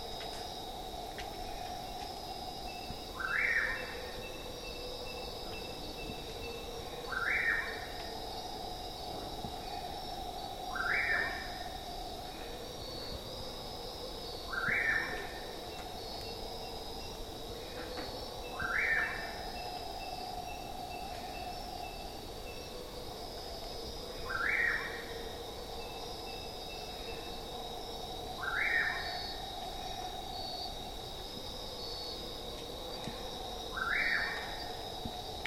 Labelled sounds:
Pauraque (Nyctidromus albicollis)
- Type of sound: call